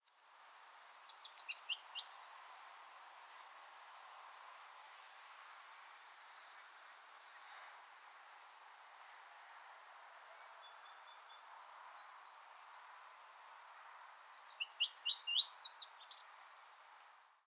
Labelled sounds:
Lazuli Bunting (Passerina amoena)
- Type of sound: song
- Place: Willapa Hills Trail, Lewis County, Washington, United States
- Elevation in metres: 60
- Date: 2018-05-22 19:00
- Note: High pass filter and slight noise reduction applied. Male Lazuli Bunting, singing a strange, short, kind of quiet song while foraging in medium-sized deciduous trees, about 6-9 meters away from me, no more than 6 meters from the ground. Weather: partly cloudy (but bright light), warm. Habitat: small fields with straight rows of short mixed deciduous trees and low brush (many blackberry and wild rose bushes) at the fields' borders. Steep ditches with water, and a nearby marsh, make this a great habitat for LABUs. Bird photographed, as well